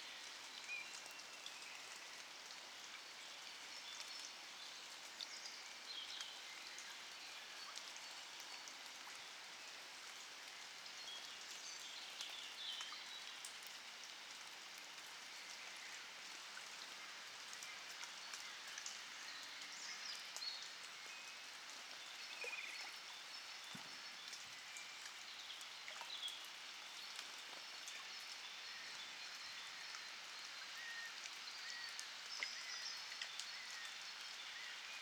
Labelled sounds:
Great Tit (Parus major)
- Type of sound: song